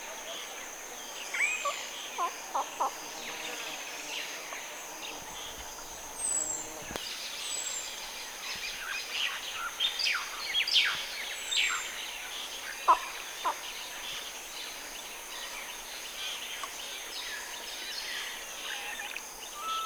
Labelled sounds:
Western Banded Snake Eagle (Circaetus cinerascens)
- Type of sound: call